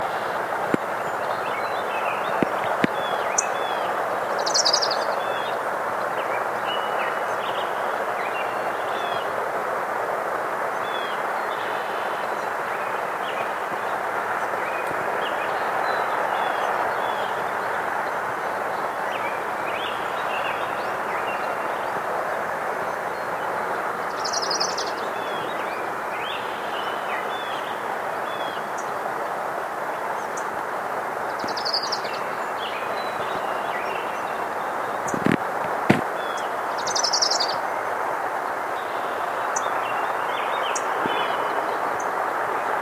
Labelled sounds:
Orange-crowned Warbler (Leiothlypis celata)
- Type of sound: call, song
- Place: Peterborough, Peterborough County, Ontario, Canada
- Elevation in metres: 220
- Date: 2016-05-08 06:30
- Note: Singing from cedar and pine tree beside pond. Not a common bird here in spring migration